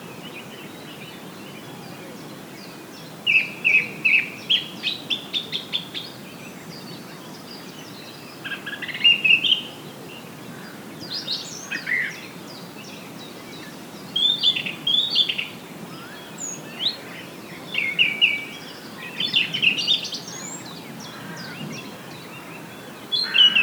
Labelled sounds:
Song Thrush (Turdus philomelos)
- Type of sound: song